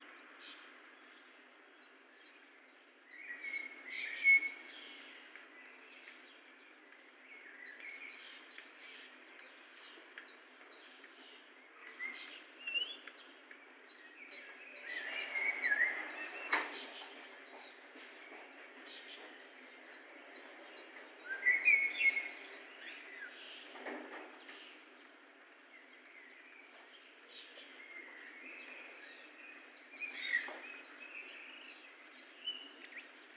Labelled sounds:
Common Blackbird (Turdus merula)
- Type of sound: song
- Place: Bobingen / Schwettinger -in Bayern, Germany
- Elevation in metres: 516
- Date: 2021-05-13